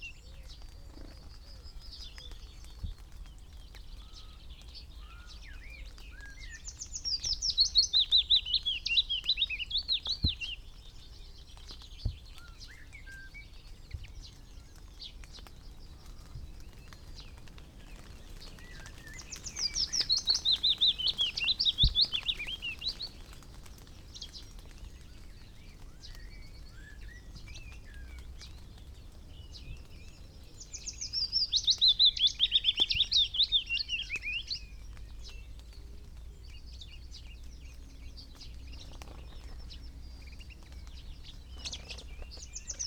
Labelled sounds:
Willow Warbler (Phylloscopus trochilus)
- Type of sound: song